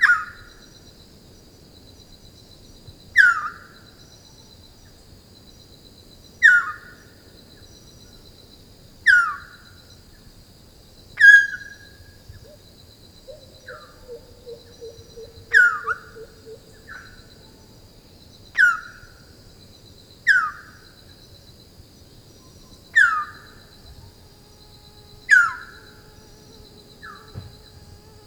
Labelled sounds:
Little Friarbird (Philemon citreogularis)
- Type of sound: call